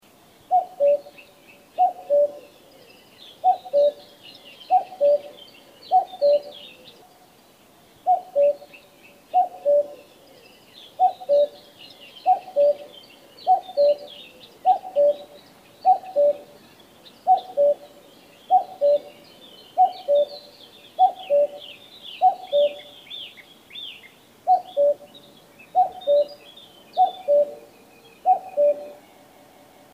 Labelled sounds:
Common Cuckoo (Cuculus canorus)
- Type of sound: call, song
- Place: Casteren, Bladel, Noord-Brabant, Netherlands
- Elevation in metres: 30
- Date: 2021-06-02 11:55